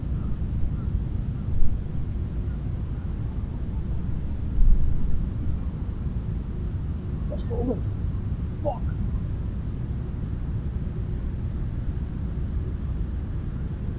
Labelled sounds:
Bohemian Waxwing (Bombycilla garrulus)
- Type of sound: flight call
- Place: Wellerlooi, Bergen, Hamert, Pikmeeuwenwater, Netherlands
- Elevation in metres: 30
- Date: 2022-10-21 08:17